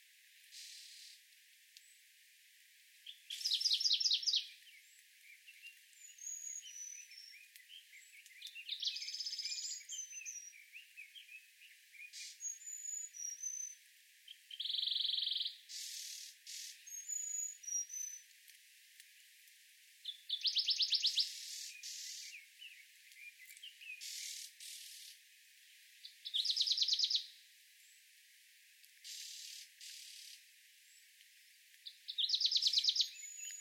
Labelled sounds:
Grey-crowned Warbler (Phylloscopus tephrocephalus)
- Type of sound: song